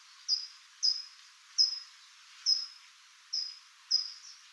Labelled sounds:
Short-toed Treecreeper (Certhia brachydactyla)
- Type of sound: call
- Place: Westbroek, De Bilt, Utrecht, Netherlands
- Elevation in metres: 0
- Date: 2017-09-20 13:12